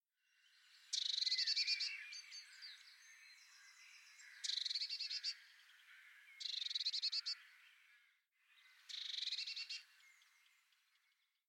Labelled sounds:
Eurasian Blue Tit (Cyanistes caeruleus)
- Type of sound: call
- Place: Pinneberg (near Elmshorn), Schleswig-Holstein, Germany
- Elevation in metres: 10
- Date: 2016-04-12 09:00